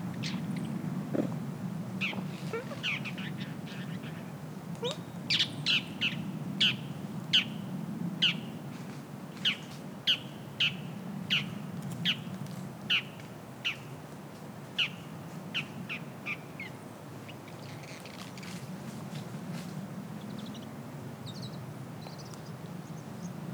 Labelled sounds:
Bull-headed Shrike (Lanius bucephalus)
- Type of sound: call, song
- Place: 空庭 CAMP SITE (near Suzaka), Nagano, Japan
- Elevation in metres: 1400
- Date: 2023-10-23 07:30